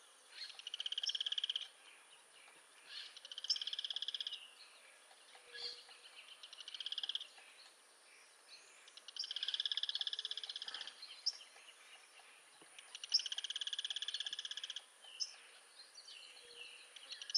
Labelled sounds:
Yellow-chinned Spinetail (Certhiaxis cinnamomeus)